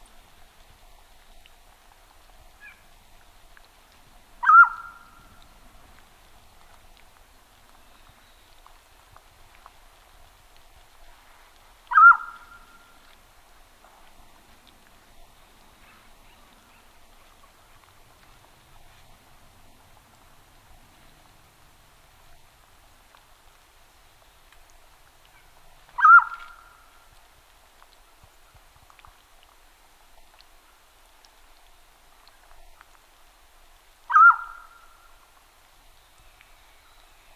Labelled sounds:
Mountain Quail (Oreortyx pictus)